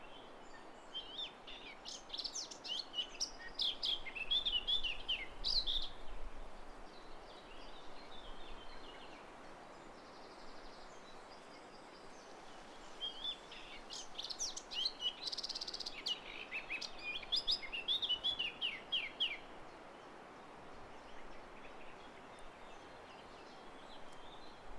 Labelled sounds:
Eurasian Blackcap (Sylvia atricapilla)
- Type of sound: aberrant, song
- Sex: male
- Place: Bernissart, Hainaut, Wallonie, Belgium
- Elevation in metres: 20
- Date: 2020-04-30 12:00
- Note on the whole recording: Unusual song of Black Cap. Quite windy conditions. Unedited recording. ME66 + H5